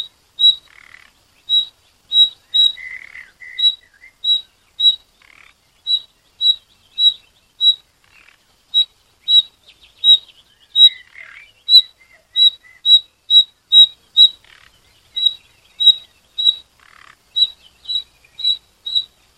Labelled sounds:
Common Nightingale (Luscinia megarhynchos)
- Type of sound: call